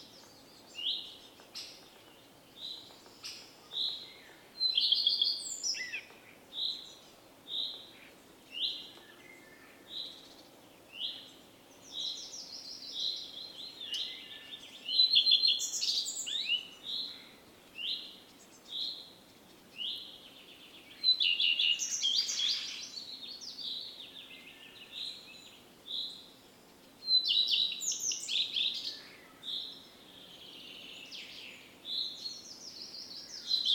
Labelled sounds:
Common Redstart (Phoenicurus phoenicurus)
- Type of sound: song